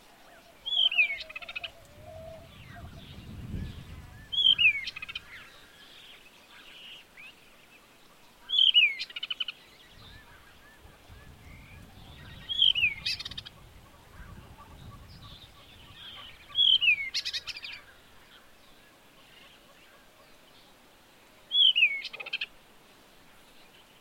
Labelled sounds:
Rufous-tailed Scrub Robin (Cercotrichas galactotes)
- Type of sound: song
- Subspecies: minor
- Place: Parc du W, Tillabéri Region, Niger
- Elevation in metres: 200
- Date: 2018-12-11 10:30